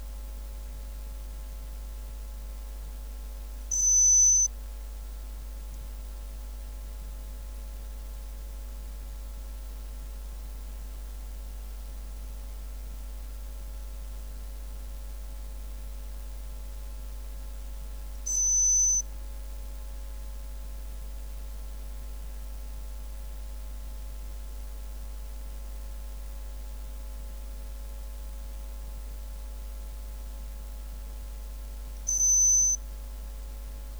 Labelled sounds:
Sonotrella bicolor
- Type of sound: calling song
- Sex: male
- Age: adult
- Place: Prachuap Khiri Khan, Nam Tok Pala-U, Thailand
- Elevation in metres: 350
- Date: 1993-09-20 22:00
- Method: studio recording
- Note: Filename: 1582caly.wav; light: dark; tape no.: KW69; filter: not filtered; Daueraufnahme, Pfeifen